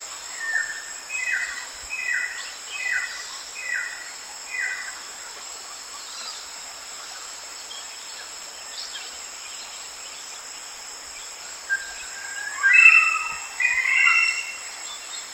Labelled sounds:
Dusky Megapode (Megapodius freycinet)
- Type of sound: song
- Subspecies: quoyii
- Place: Weda, Central Halmahera, North Maluku, Indonesia
- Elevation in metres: 200
- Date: 2013-09-16 09:00